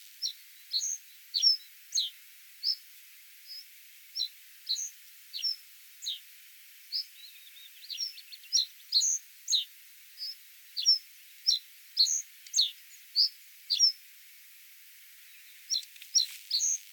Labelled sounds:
Common Reed Bunting (Emberiza schoeniclus)
- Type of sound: song
- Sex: male
- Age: adult
- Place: Irdning (near Unterer Bleiberg), Liezen, Steiermark, Austria
- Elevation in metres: 650
- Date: 2023-04-29 08:00
- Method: in the hand